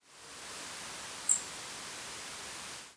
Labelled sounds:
Song Thrush (Turdus philomelos)
- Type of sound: nocturnal flight call
- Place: Urbanização Mato Santo Espírito, Tavira, Faro, Portugal
- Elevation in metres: 30
- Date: 2020-10-25 00:16